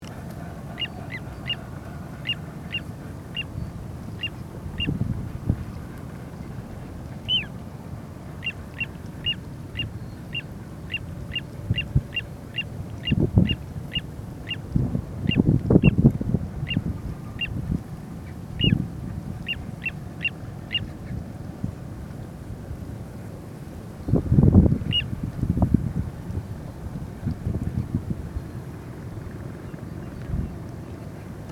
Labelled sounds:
Little Ringed Plover (Charadrius dubius)
- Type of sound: call
- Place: Jinshitan, Dalian, Liaoning, China
- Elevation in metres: 0
- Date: 2013-06-16 14:00